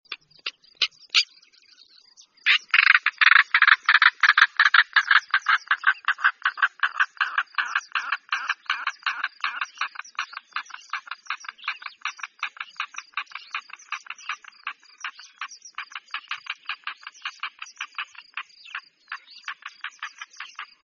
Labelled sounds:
Northern Black Korhaan (Afrotis afraoides)
- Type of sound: flight call
- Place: Kalahari, Botswana
- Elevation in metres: 1000
- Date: 2006-02-01 11:00